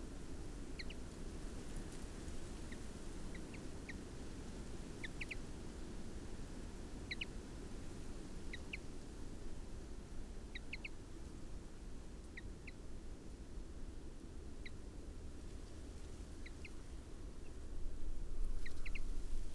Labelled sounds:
Common Linnet (Linaria cannabina)
- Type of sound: call